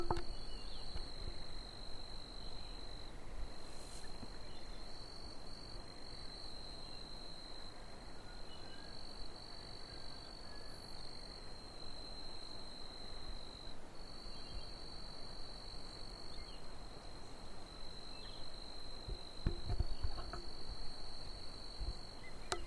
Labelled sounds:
Stiles's Tapaculo (Scytalopus stilesi)
- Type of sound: song
- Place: Vereda la Concepcion, Angostura, Antioquia, Colombia
- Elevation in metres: 2100
- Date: 2016-04-08 07:30
- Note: Probably other individual different from the male on recording XC331459 ( distance between recordings was at least 300 meters, perhaps enough long for sedentary birds as Scytalopus) . Same habitat and landscape conditions than XC331459